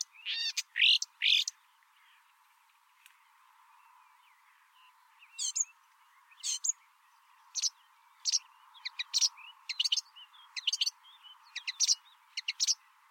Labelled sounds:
Marsh Warbler (Acrocephalus palustris)
- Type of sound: song